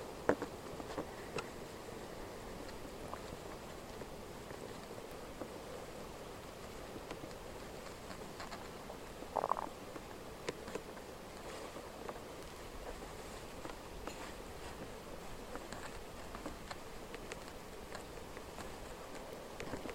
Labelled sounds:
Blakiston's Fish Owl (Bubo blakistoni)
- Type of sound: call